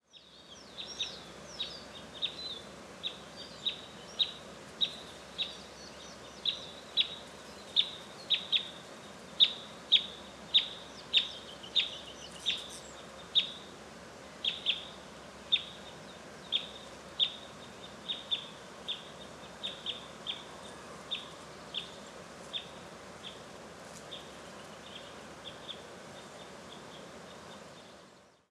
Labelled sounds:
Parrot Crossbill (Loxia pytyopsittacus)
- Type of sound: flight call
- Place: Kåddis, Umeå, Västerbottens län, Sweden
- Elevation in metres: 60
- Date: 2023-07-10 04:00
- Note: SNR 38dB (ISO/ITU). Call type N21